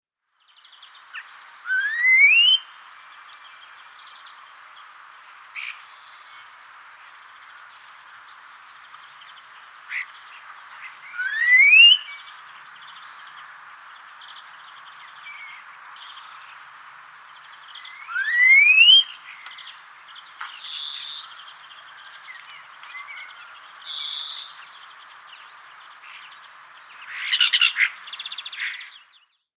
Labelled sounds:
Common Starling (Sturnus vulgaris)
- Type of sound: song
- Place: Merelbeke (tuin), Oost-Vlaanderen, Belgium
- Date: 2011-04-02